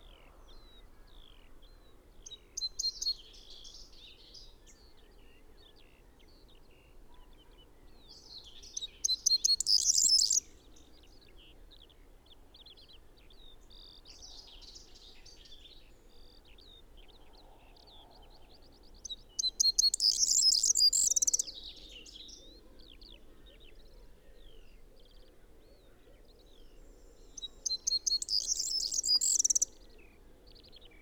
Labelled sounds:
Corn Bunting (Emberiza calandra)
- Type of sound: song
- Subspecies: calandra
- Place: Ryedale District (near West Lutton), North Yorkshire, England, United Kingdom
- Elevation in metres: 90
- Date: 2022-05-12 06:08